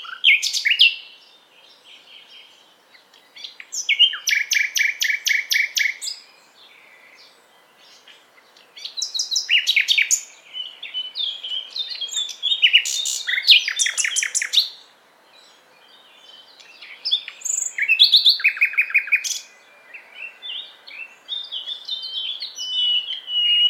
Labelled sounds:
Common Nightingale (Luscinia megarhynchos)
- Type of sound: song